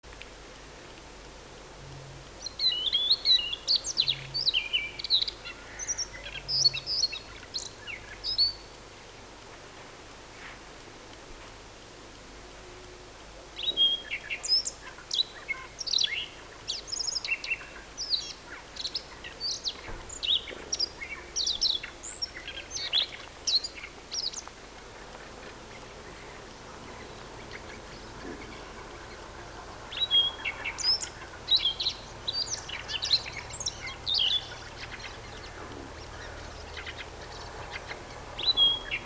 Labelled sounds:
Siberian Rubythroat (Calliope calliope)
- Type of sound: song
- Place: Khonuu, Momskiy Natsional'nyy Ulus, Respublika Sakha (Yakutiya), Russian Federation
- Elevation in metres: 190
- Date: 2021-06-03 23:30